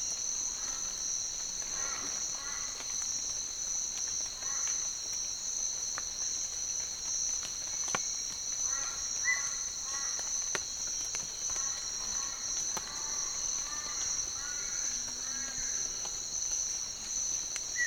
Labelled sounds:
Tagula Honeyeater (Microptilotis vicina)
- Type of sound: song